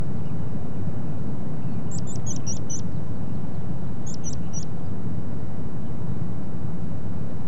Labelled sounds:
Meadow Pipit (Anthus pratensis)
- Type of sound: flight call
- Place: Tacumshane, Wexford, County Wexford, Ireland
- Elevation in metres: 0
- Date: 2022-02-21 07:30